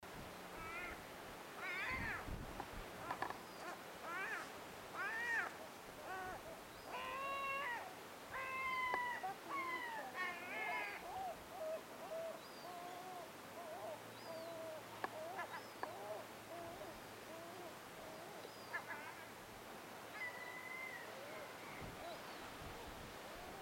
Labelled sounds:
European Herring Gull (Larus argentatus)
- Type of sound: call
- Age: adult
- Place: Étretat, Seine-Maritime, Normandie, France
- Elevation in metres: 10
- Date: 2020-07-01 14:30